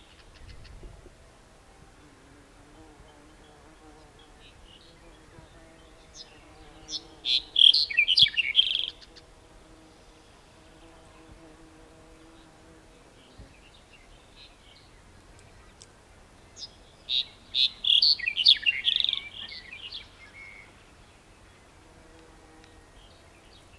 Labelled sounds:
Black-headed Bunting (Emberiza melanocephala)
- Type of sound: song